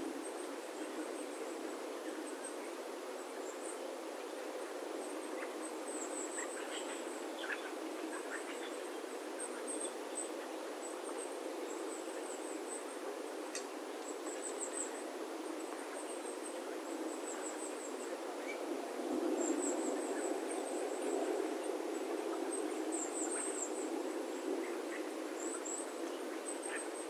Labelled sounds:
Goldcrest (Regulus regulus)
- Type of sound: call